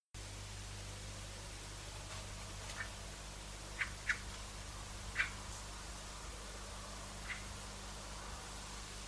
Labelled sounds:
Common Blackbird (Turdus merula)
- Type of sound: alarm call, flight call
- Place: Pléhédel, Côtes-d'Armor, Bretagne, France
- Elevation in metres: 100
- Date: 2020-07-15 09:30